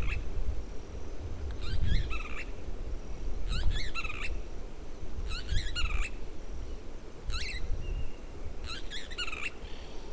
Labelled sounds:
Boat-billed Flycatcher (Megarynchus pitangua)
- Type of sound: song